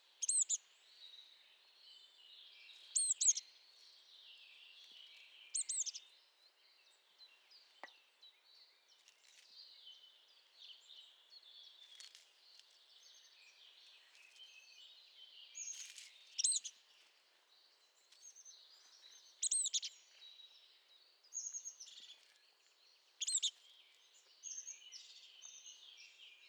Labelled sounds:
European Crested Tit (Lophophanes cristatus)
- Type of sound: begging call